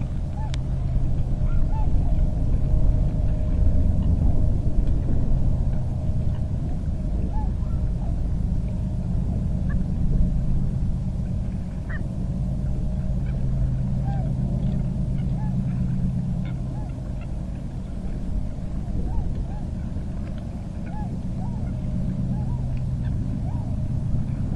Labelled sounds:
Tundra Swan (Cygnus columbianus)
- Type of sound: call